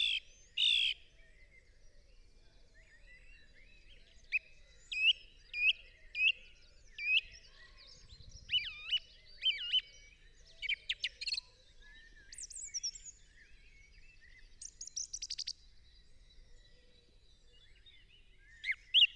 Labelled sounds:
Song Thrush (Turdus philomelos)
- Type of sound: song